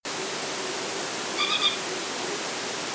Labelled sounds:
Common Moorhen (Gallinula chloropus)
- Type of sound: nocturnal flight call
- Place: Tierra de Barros (near Hornachos), Badajoz, Extremadura, Spain
- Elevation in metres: 550
- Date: 2020-04-23 04:00